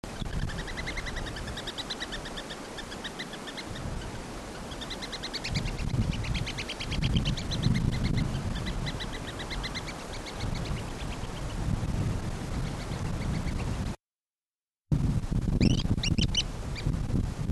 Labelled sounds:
Straight-billed Earthcreeper (Ochetorhynchus ruficaudus)
- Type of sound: call
- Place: Argentina Sierra de Aconquija, Tucumán, Argentina
- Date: 1997-09-22